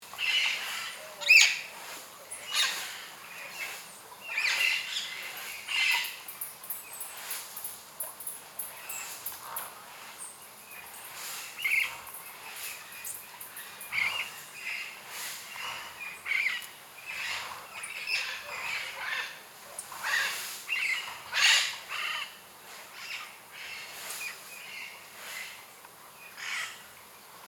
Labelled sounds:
Yellow-billed Amazon (Amazona collaria)
- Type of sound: call, flight call
- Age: adult
- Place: Drapers, Portland Parish, Jamaica
- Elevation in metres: 130
- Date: 2022-12-19 16:00
- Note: Multiple individuals flying by about 50m away